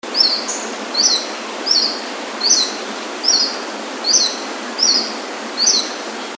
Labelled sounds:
Streak-necked Flycatcher (Mionectes striaticollis)
- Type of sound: song
- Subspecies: viridiceps
- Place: Ecuador Tandayapa Bird Lodge, Tandayapa Valley, Pichincha, Ecuador
- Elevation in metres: 1830
- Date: 2000-11-16 17:00